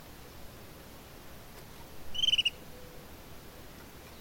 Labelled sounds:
Fulvous Babbler (Argya fulva)
- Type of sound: call
- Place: Hassilabied, Errachidia Province, Drâa-Tafilalet, Morocco
- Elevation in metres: 750
- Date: 2022-04-22 09:00